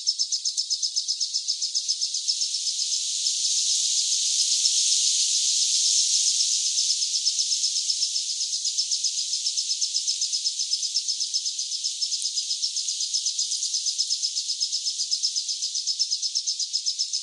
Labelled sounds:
Pemba Sunbird (Cinnyris pembae)
- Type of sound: alarm call